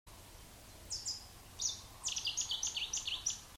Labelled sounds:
Cetti's Warbler (Cettia cetti)
- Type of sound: song
- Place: brazo del este, sevilla, andalucía, Spain
- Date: 2015-11-13